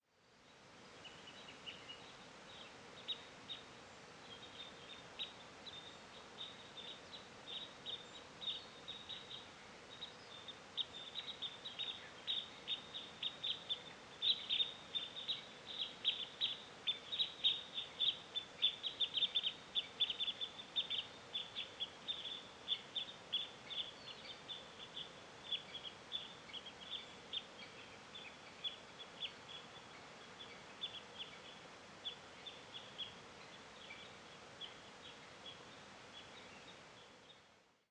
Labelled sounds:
Parrot Crossbill (Loxia pytyopsittacus)
- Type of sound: flight call
- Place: Häggnäs, Vindeln Municipality, Västerbottens län, Sweden
- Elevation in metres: 130
- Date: 2021-10-13 08:00